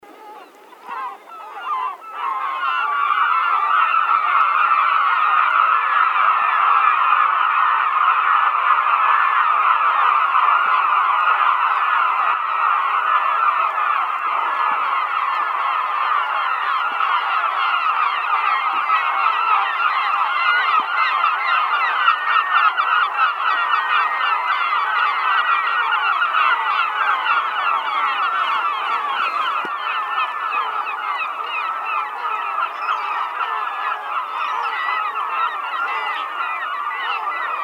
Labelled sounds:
European Herring Gull (Larus argentatus)
- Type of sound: flight call
- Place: Vågnes, Tromsø, Troms og Finnmark, Norway
- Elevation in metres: 220
- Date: 2006-09-13 15:00
- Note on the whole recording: A huge group of gulls calling together sounded like Snow Geese taking off!